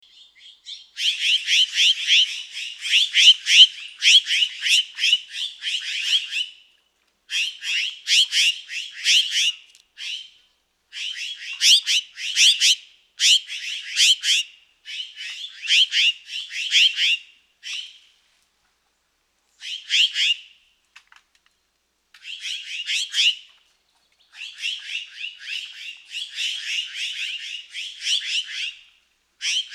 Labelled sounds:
Transvolcanic Jay (Aphelocoma ultramarina)
- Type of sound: call
- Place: Cerro La Bufa, San Sebastián del Oeste, Jalisco, Mexico
- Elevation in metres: 2500
- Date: 2015-05-26 16:15